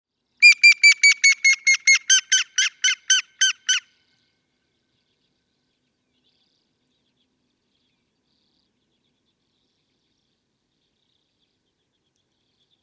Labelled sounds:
Grey-headed Woodpecker (Picus canus)
- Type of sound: song
- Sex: male
- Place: Hudiksvall County, Gävleborgs län, Sweden
- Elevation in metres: 60
- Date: 2022-03-09 08:11